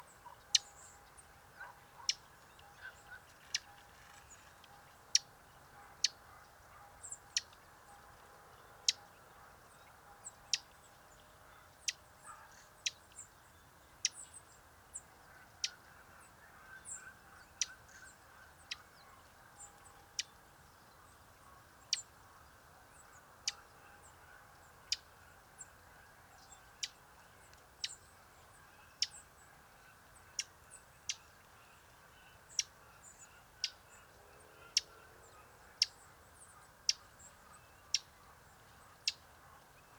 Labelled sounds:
Lincoln's Sparrow (Melospiza lincolnii)
- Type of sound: call
- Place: Tláhuac (near Mexico City), Mexico City, Mexico
- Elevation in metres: 2200
- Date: 2022-01-19 08:00